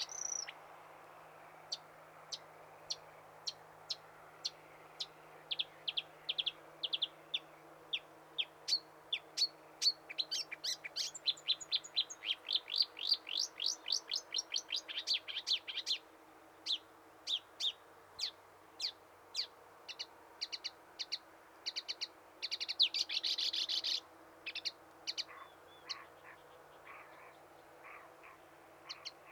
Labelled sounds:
Marsh Warbler (Acrocephalus palustris)
- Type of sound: song